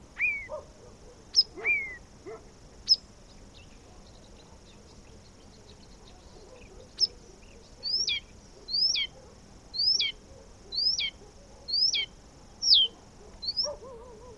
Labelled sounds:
Blyth's Reed Warbler (Acrocephalus dumetorum)
- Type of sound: song